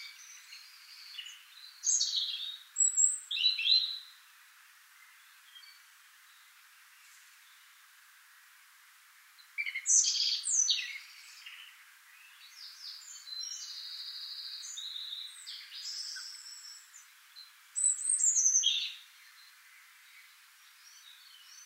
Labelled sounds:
European Robin (Erithacus rubecula)
- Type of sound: song